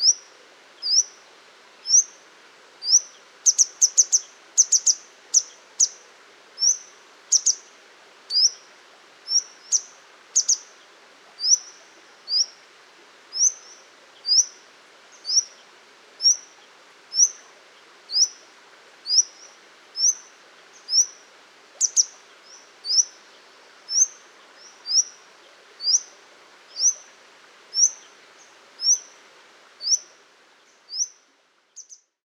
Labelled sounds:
Grey Wagtail (Motacilla cinerea)
- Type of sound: alarm call